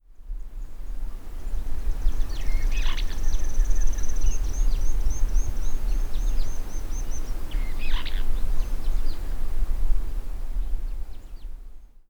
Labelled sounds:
Small-headed Elaenia (Elaenia sordida)
- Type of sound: song
- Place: Cambará do Sul, Cambará do Sul, Rio Grande do Sul, Brazil
- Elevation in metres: 1000
- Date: 2016-03-14 07:38
- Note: ID 100% certain; filter: amplify (+3.0 dB); mountain forest; 10m from mic. Recorded with ZOOM H5n and Sennheiser ME66 shotgun mic